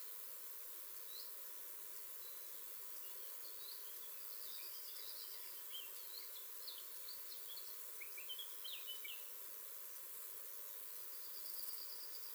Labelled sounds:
Eurasian Blackcap (Sylvia atricapilla)
- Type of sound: song